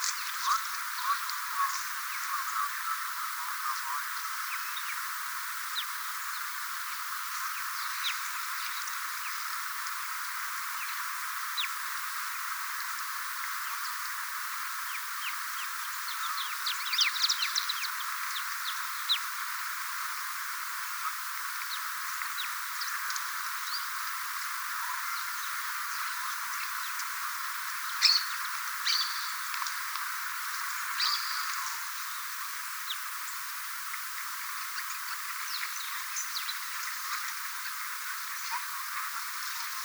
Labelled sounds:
Cliff Parakeet (Myiopsitta luchsi)
- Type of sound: call